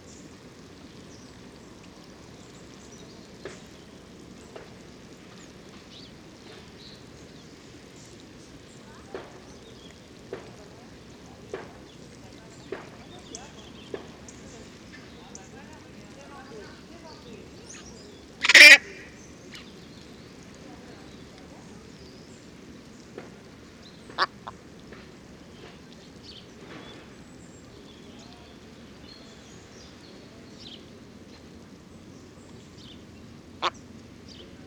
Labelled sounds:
Brant Goose (Branta bernicla)